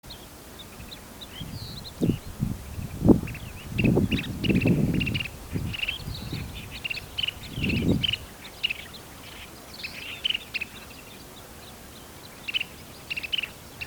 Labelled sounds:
Kentish Plover (Charadrius alexandrinus)
- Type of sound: call
- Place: Karaulbazar District, Bukhara Province, Uzbekistan
- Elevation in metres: 220
- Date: 2014-05-08 06:00